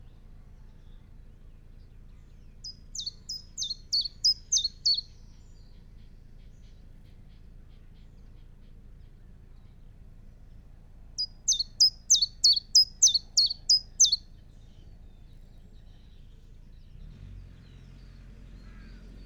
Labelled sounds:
Common Chiffchaff (Phylloscopus collybita)
- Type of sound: song
- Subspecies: collybita
- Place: Ryedale District (near West Lutton), North Yorkshire, England, United Kingdom
- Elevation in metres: 110
- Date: 2024-04-10 06:50